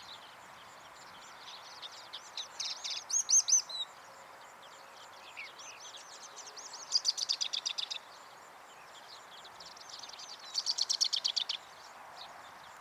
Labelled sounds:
Singing Bush Lark (Mirafra cantillans)
- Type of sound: song